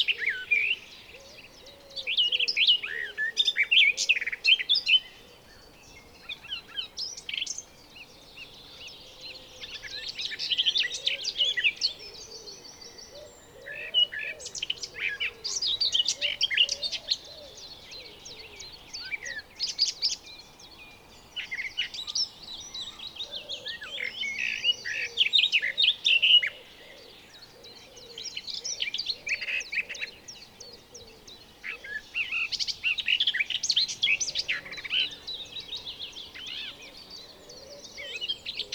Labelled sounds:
Garden Warbler (Sylvia borin)